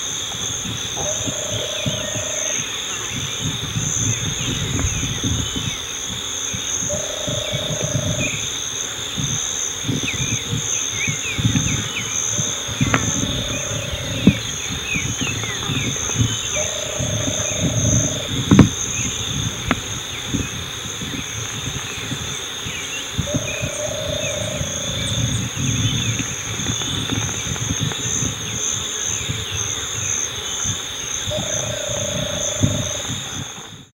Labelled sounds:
Red-headed Barbet (Eubucco bourcierii)
- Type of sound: song